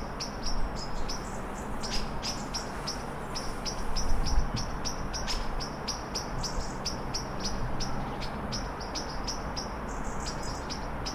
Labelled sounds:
Black-throated Thrush (Turdus atrogularis)
- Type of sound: call